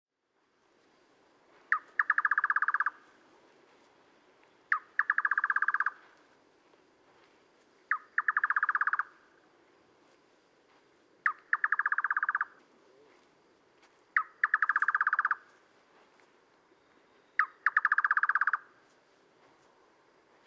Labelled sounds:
Madagascar Nightjar (Caprimulgus madagascariensis)
- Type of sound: song
- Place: Anakao Ocean Lodge, Madagascar
- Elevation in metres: 10
- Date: 2015-11-07 04:04